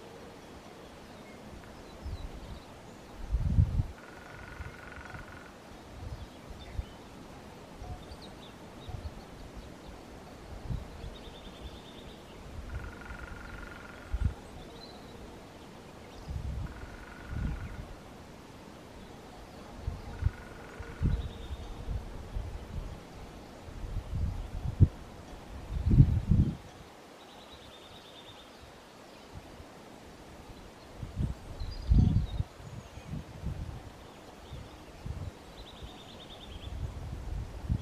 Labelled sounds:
Lesser Spotted Woodpecker (Dryobates minor)